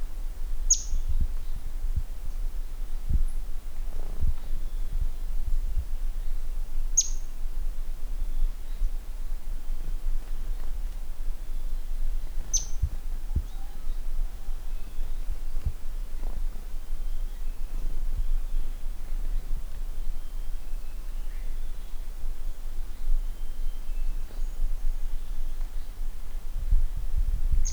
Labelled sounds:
Flavescent Flycatcher (Myiophobus flavicans)
- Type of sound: song
- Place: Reserva Geobotánico Pululahua, Pichincha, Ecuador
- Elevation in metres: 2300
- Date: 2022-12-05 06:39